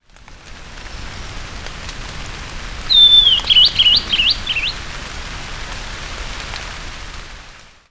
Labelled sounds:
White-throated Wren-Babbler (Napothera pasquieri)
- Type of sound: song
- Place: Lao Chải, Mù Cang Chải, Yên Bái, Vietnam
- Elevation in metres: 2200
- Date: 2019-03-08 10:30